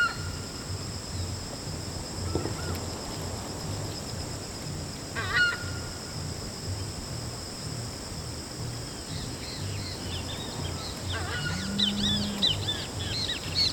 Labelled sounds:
Southern Screamer (Chauna torquata)
- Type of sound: song